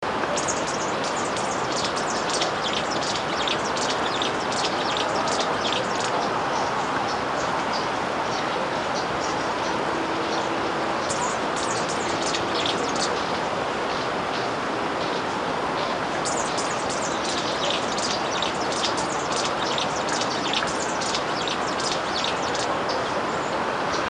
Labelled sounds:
Black-tailed Trainbearer (Lesbia victoriae)
- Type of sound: song
- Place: Cusco surroundings - Tayankani, Peru
- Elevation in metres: 3350
- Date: 2007-07-27 08:30
- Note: A diferent song, quieter and more complex, perhaps a 'display' song